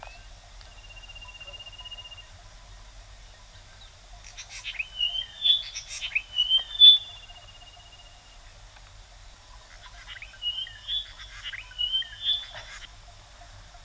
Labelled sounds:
Black-lored Cisticola (Cisticola nigriloris)
- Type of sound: song
- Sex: male
- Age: adult
- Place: Ibofwe, Kilolo, Mkoa wa Iringa, Tanzania
- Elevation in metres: 1900
- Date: 2019-01-02 11:00
- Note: Iringa highlands